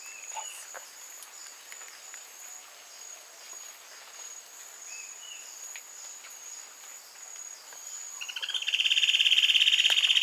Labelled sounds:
Chestnut-belted Gnateater (Conopophaga aurita)
- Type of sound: call
- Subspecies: occidentalis
- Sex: male
- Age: adult
- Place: Pañacocha (near El Retiro), Shushufindi, Sucumbíos, Ecuador
- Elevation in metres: 220
- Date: 2023-06-28 09:15
- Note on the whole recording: Natural vocalizations from single male in terra firme woods, background noise from rain dripping from trees